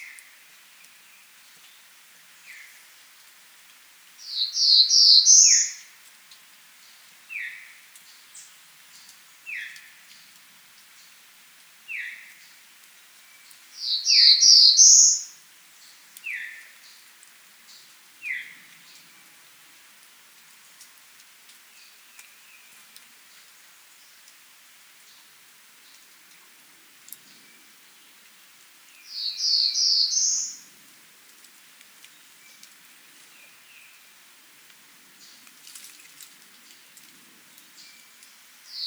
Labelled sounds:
Black-throated Blue Warbler (Setophaga caerulescens)
- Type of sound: song